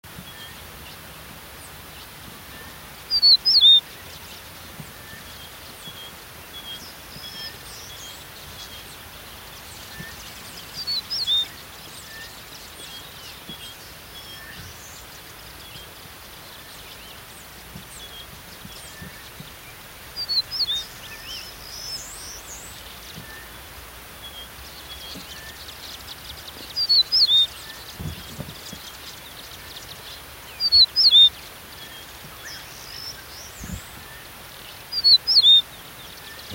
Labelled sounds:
Rufous-naped Lark (Mirafra africana)
- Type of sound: song
- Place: Manzini, Swaziland
- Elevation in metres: 700
- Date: 2017-10-21 06:50